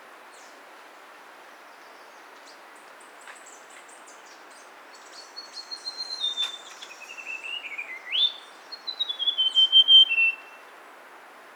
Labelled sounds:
Russet-crowned Warbler (Myiothlypis coronata)